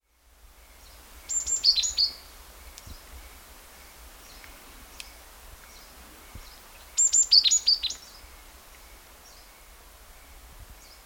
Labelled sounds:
Japanese Tit (Parus minor)
- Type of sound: song
- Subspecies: nubicolus
- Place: Upper Border Police Checkpoint, Doi Lang, Thailand
- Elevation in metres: 2000
- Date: 2014-12-24 18:09